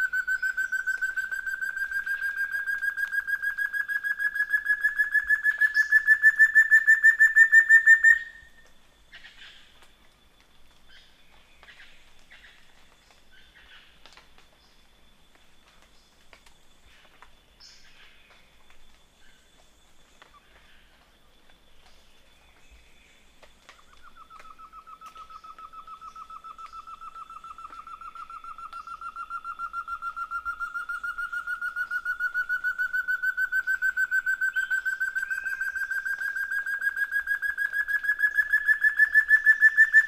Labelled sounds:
Cryptic Antthrush (Chamaeza meruloides)
- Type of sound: song